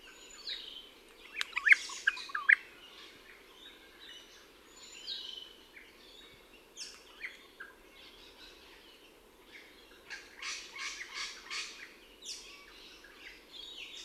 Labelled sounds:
Regent Honeyeater (Anthochaera phrygia)